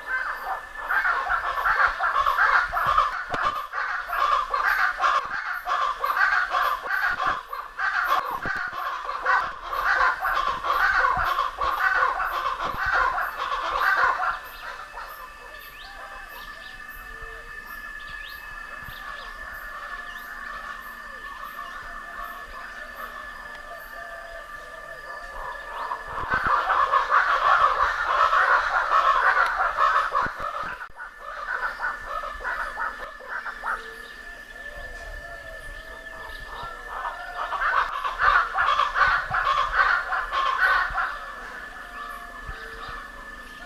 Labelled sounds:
Little Chachalaca (Ortalis motmot)
- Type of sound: song